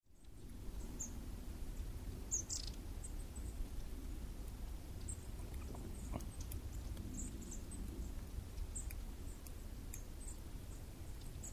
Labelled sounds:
Long-tailed Tit (Aegithalos caudatus)
- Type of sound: call
- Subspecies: europaeus
- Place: Marais de l'Etournel, Pougny, Ain, France
- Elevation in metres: 340
- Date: 2009-02-01 16:40
- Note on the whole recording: Contact calls of winter feeding flock